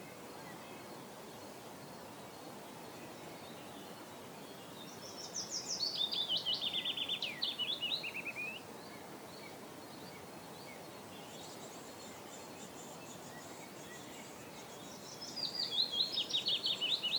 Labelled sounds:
Willow Warbler (Phylloscopus trochilus)
- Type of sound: song